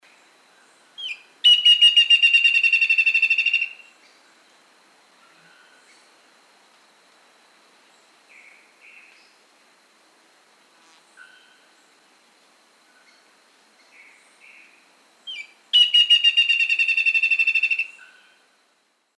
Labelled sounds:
Rufous-capped Antthrush (Formicarius colma)
- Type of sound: Agitated vocalization in response to playback
- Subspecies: ruficeps
- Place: Ubatuba, SP. Corcovado, Brazil
- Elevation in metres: 40
- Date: 1999-09-05 07:30
- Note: Humid forest on the lower slopes of the Serra do Mar. Response to playback